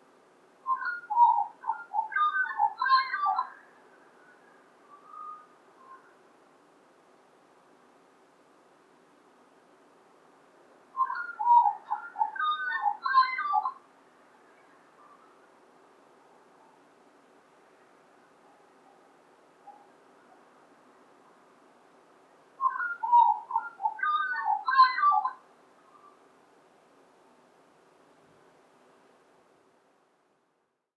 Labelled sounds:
Australian Magpie (Gymnorhina tibicen)